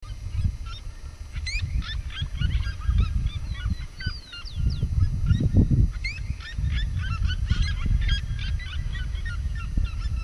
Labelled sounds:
Red-legged Seriema (Cariama cristata)
- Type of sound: duet, song
- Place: Campanero, near Minas, Lavalleja, Uruguay
- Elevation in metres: 00
- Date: 2007-10-21 15:15